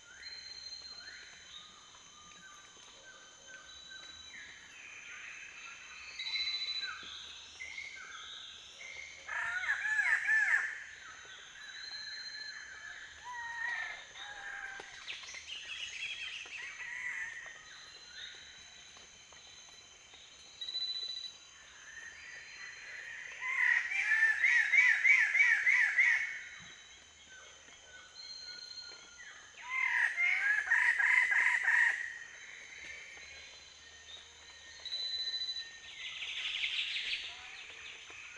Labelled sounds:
Standardwing (Semioptera wallacii)
- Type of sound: song